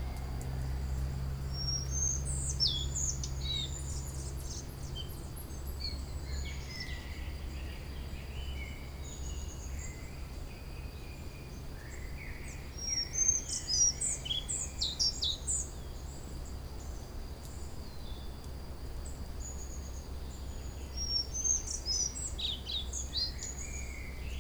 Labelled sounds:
Collared Flycatcher (Ficedula albicollis)